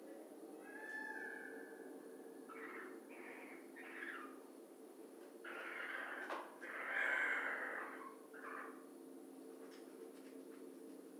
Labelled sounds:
Western Barn Owl (Tyto alba)
- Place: Arrondissement de Saint-Jean-d'Angély (near Les Nouillers), Charente-Maritime, Nouvelle-Aquitaine, France
- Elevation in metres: 40
- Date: 2022-07-03 00:00